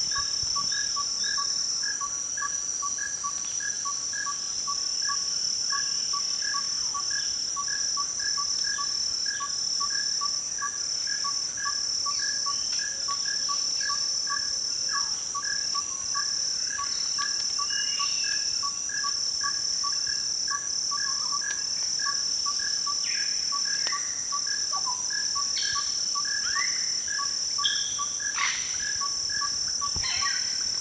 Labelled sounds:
Yellow-rumped Tinkerbird (Pogoniulus bilineatus)
- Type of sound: call
- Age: adult
- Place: Djomo, Bayanga, Sangha-Mbare, Central African Republic
- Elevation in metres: 380
- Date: 2021-01-30 09:00